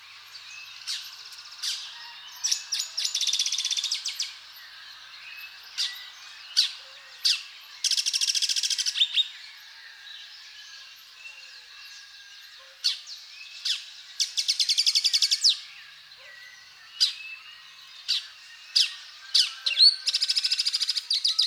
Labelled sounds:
White-throated Towhee (Melozone albicollis)
- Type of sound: dawn song
- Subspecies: albicollis
- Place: San Pablo Etla, San Pablo Etla, Oaxaca, Mexico
- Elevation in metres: 1800
- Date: 2022-06-15 06:34